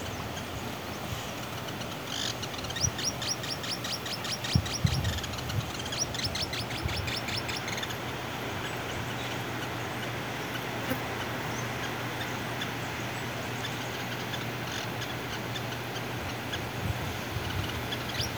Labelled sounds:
Pale-headed Jacamar (Brachygalba goeringi)
- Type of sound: song
- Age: adult
- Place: La Aurora, Hato Corozal, Casanare, Colombia
- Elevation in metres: 160
- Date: 2023-01-12 15:30